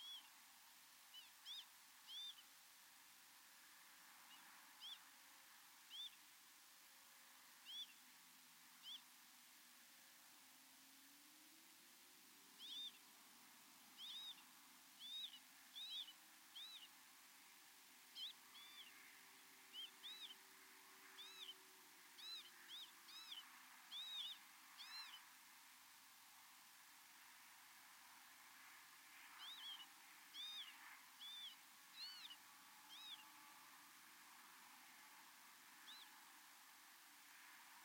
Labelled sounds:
Northern Lapwing (Vanellus vanellus)
- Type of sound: alarm call